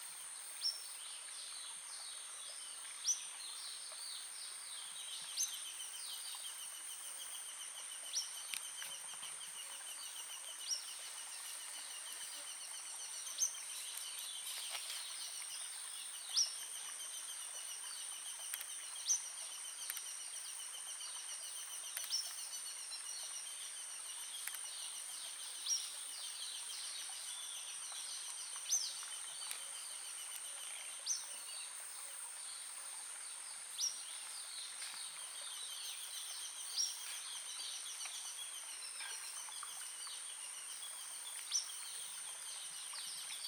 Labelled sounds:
Cardinal Myzomela (Myzomela cardinalis)
- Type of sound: call